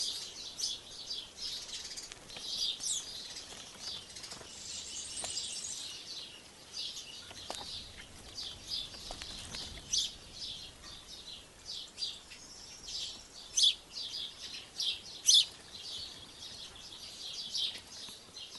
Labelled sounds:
House Sparrow (Passer domesticus)